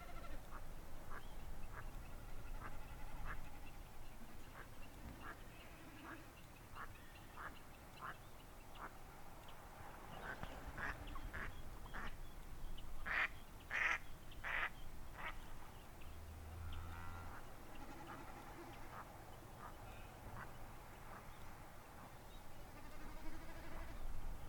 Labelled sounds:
Mallard (Anas platyrhynchos)